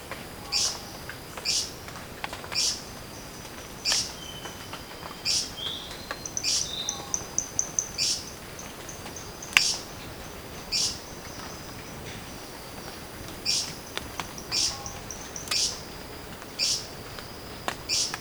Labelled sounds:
White-whiskered Hermit (Phaethornis yaruqui)
- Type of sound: song